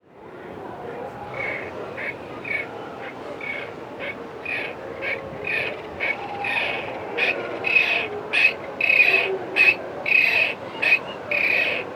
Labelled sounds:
Cassin's Auklet (Ptychoramphus aleuticus)
- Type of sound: song
- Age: adult
- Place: San Francisco, San Francisco County, California, United States
- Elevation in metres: 10
- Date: 2023-11-03 22:30
- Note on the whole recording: Song from several Cassin's Auklets, recorded at close range at the North Landing gap on Southeast Farallon Island, on a foggy, moonless night. Many California Sea Lions calling in the background too